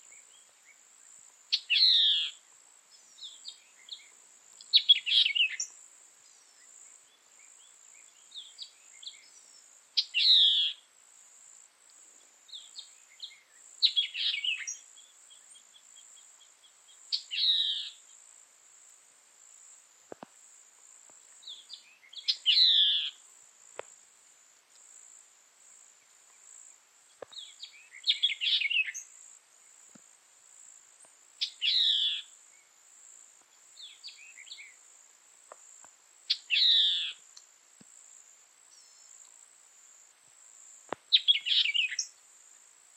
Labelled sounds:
White-eyed Vireo (Vireo griseus)
- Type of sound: song